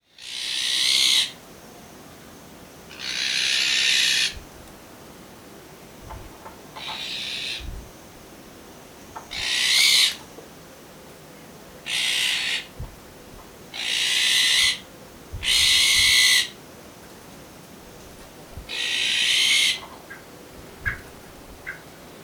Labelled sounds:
Iberian Magpie (Cyanopica cooki)
- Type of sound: call
- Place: Quinta do Marim, Olhão, Faro, Portugal
- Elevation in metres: 10
- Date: 2022-07-28 17:47